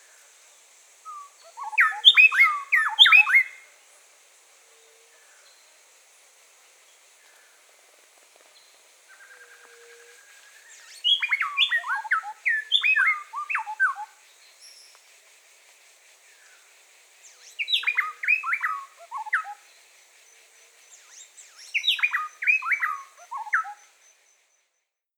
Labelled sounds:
Black-bellied Wren (Pheugopedius fasciatoventris)
- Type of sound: song
- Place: Mana Dulce, Cundinamarca, Colombia
- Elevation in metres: 380
- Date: 2020-04-03 09:00
- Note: same inds. as XC541347